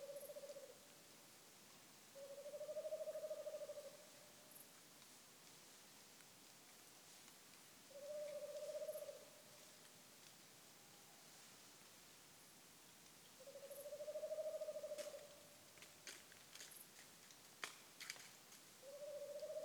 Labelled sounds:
Tawny Owl (Strix aluco)
- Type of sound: song